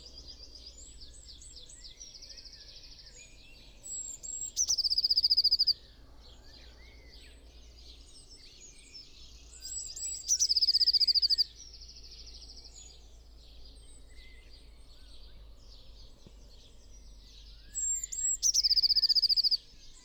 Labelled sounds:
Eurasian Blue Tit (Cyanistes caeruleus)